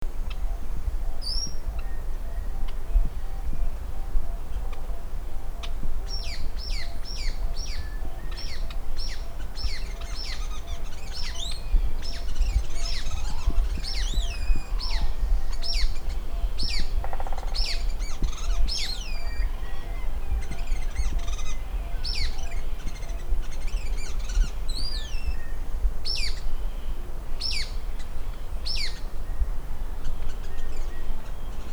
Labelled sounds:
One-colored Becard (Pachyramphus homochrous)
- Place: Distrito Metropolitano de Quito, Pichincha, Parroquia Nanegalito, Nueva Granada, Hacienda Los Yumbos, Ecuador
- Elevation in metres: 1600
- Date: 2020-08-15 07:21